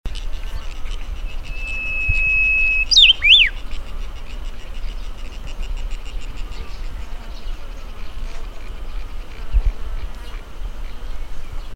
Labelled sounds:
Brown-flanked Bush Warbler (Horornis fortipes)
- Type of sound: Song
- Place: Before Shemgang, Bhutan
- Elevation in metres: 1200
- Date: 2010-01-05